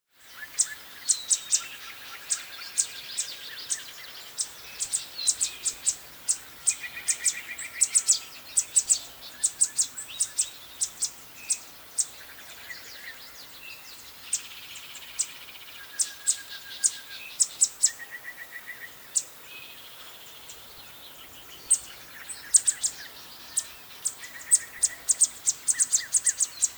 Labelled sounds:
American Yellow Warbler (Setophaga aestiva)
- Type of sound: begging call
- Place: Tijuana River County Open Space Preserve (near San Diego), San Diego County, California, United States
- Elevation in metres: 10
- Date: 2021-06-30 07:34